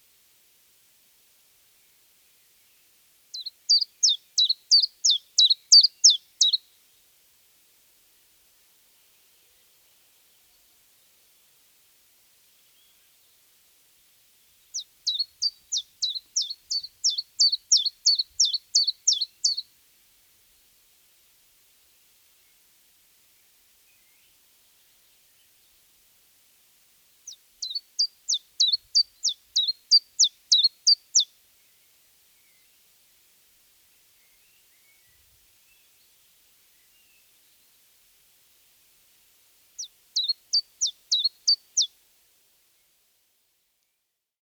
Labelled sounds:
Common Chiffchaff (Phylloscopus collybita)
- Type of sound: song